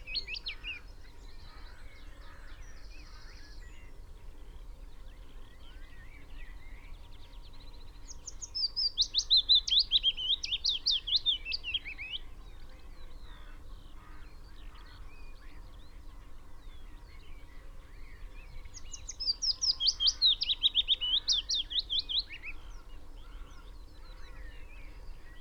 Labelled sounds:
Willow Warbler (Phylloscopus trochilus)
- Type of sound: song